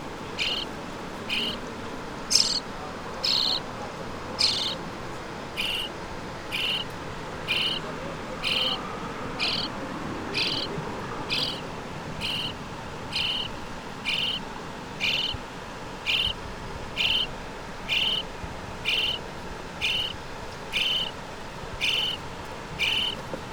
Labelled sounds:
Common Starling (Sturnus vulgaris)
- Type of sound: begging call
- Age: nestling
- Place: Halistenkoski, Turku, Varsinais-Suomi, Finland
- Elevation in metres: 10
- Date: 2023-05-22 20:59
- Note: Begging calls of the chicks in a nestbox